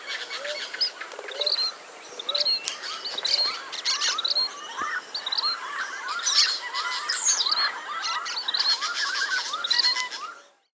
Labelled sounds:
Vermilion Flycatcher (Pyrocephalus obscurus)
- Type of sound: song
- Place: Mana Dulce, Cundinamarca, Colombia
- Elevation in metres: 380
- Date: 2020-06-08 08:00